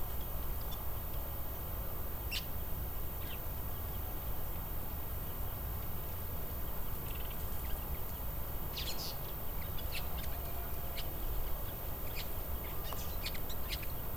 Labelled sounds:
Village Weaver (Ploceus cucullatus)